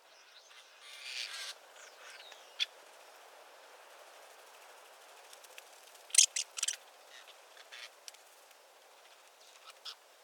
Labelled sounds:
Common House Martin (Delichon urbicum)
- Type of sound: call